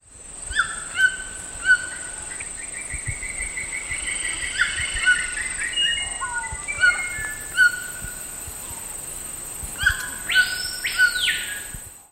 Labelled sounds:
White-throated Toucan (Ramphastos tucanus)
- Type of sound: song
- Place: Rio Grande forest reserve, Bolívar, Venezuela
- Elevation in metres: 160
- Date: 2010-04-01 00:00